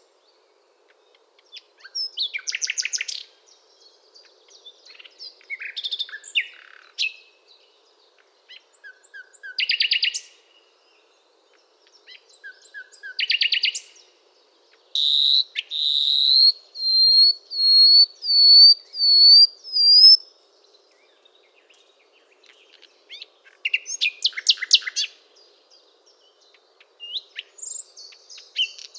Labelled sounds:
Common Nightingale (Luscinia megarhynchos)
- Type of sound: song